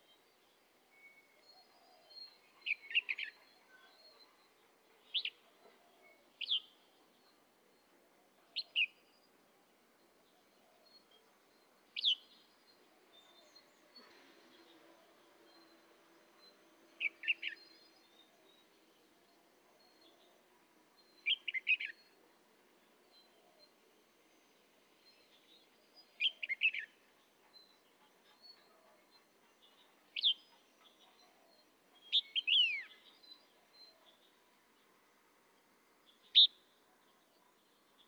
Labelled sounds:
Red-whiskered Bulbul (Pycnonotus jocosus)